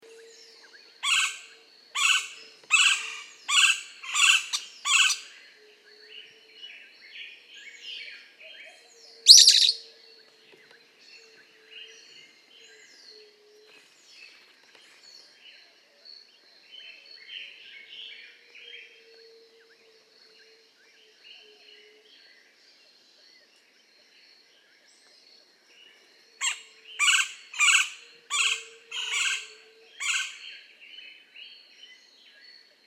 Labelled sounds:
Gila Woodpecker (Melanerpes uropygialis)
- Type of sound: call
- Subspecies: uropygialis
- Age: adult, juvenile
- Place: Cañón Cieneguilla, Alamos, Sonora, MX, Mexico
- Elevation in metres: 400
- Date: 2019-07-25 05:38
- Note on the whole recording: pair vocal interactions (duets); raspier chuffing is from a third bird, apparently a juvenile; pair moved off through the course of the recording; intervals shortened at 0:50 and 1:02 to remove partial annotation; a.k.a. M. u. fuscescens